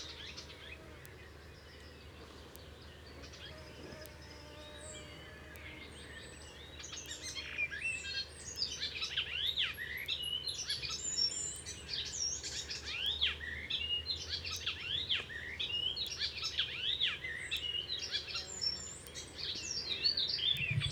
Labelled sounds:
Icterine Warbler (Hippolais icterina)
- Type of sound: song
- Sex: male
- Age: adult
- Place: Sollerup, Faaborg-Midtfyn Municipality, Region of Southern Denmark, Denmark
- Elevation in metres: 30
- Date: 2021-06-07 21:00